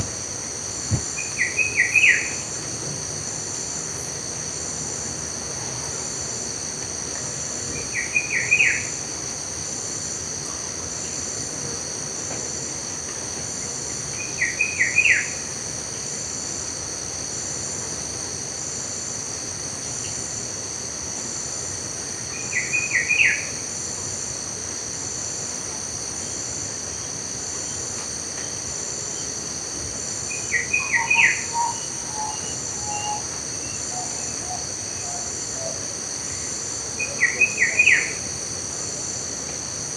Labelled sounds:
Streak-headed Honeyeater (Pycnopygius stictocephalus)
- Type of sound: song
- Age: adult
- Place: Lumi, Aitape-Lumi District, Sandaun Province, Papua New Guinea
- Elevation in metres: 500
- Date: 2023-07-06 08:24